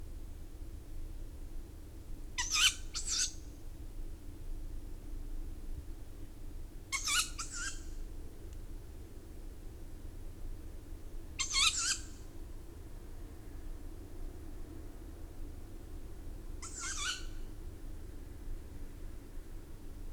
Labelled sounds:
Tawny Owl (Strix aluco)
- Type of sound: call
- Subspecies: sylvatica
- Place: Ryedale District (near Helperthorpe), North Yorkshire, England, United Kingdom
- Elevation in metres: 80
- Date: 2012-08-03 23:15